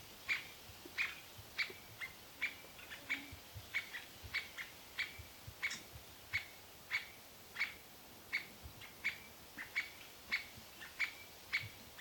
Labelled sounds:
Eurasian Three-toed Woodpecker (Picoides tridactylus)
- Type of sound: call
- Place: Stensjön, Bjuråker, Hälsingland, Sweden
- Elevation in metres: 340
- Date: 2019-07-21 12:00
- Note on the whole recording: Two birds were chatting while foraging